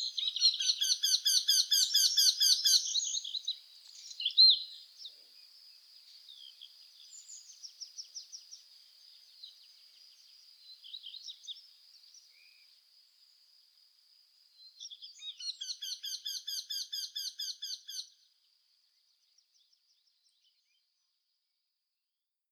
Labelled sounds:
Eurasian Wryneck (Jynx torquilla)
- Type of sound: song